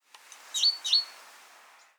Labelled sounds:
Great Tit (Parus major)
- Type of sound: alarm call
- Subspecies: major
- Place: Roquefort-la-Bédoule, Bouches-du-Rhône, Provence-Alpes-Côte d'Azur, France
- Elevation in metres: 340
- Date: 2016-01-23 13:45
- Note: Responding to pishing. High-pass filter (2000Hz, 12dB)